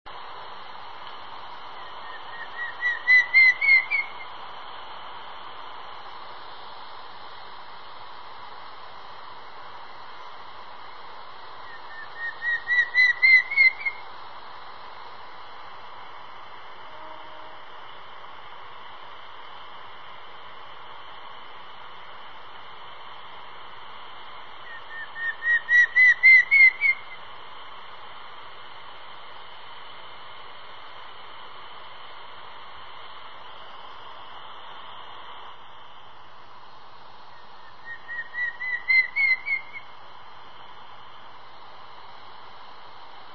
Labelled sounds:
Speckle-breasted Antpitta (Cryptopezus nattereri)
- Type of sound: song
- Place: Araucarias National Park, Passos Maia, Santa Catarina, Brazil
- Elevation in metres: 893
- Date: 2006-04-05 11:10